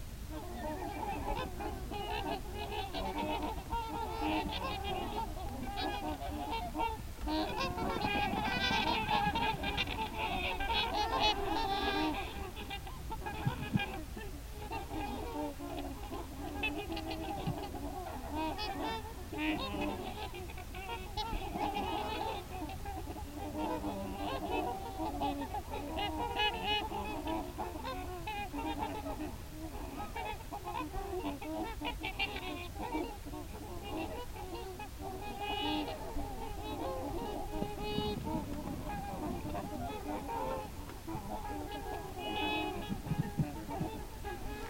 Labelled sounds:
Trumpeter Swan (Cygnus buccinator)
- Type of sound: call